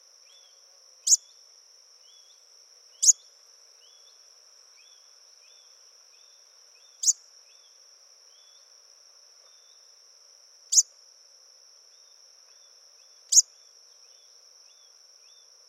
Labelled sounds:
Sumba Myzomela (Myzomela dammermani)
- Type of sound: call
- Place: Wanggameti National Park, East Sumba, Indonesia
- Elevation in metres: 500
- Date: 2017-06-08 08:30